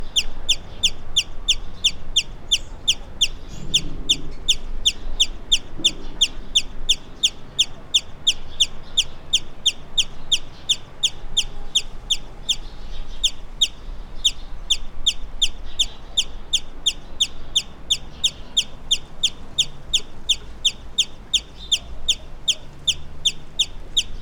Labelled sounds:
Sombre Hummingbird (Eupetomena cirrochloris)
- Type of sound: alarm call
- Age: adult
- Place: São Francisco do Sul, São Francisco do Sul, Santa Catarina, Brazil
- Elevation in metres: 10
- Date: 2020-04-15 10:16